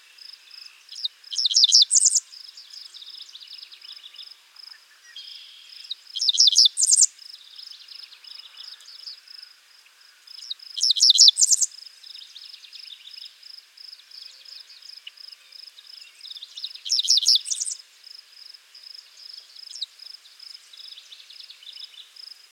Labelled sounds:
Dickcissel (Spiza americana)
- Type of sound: song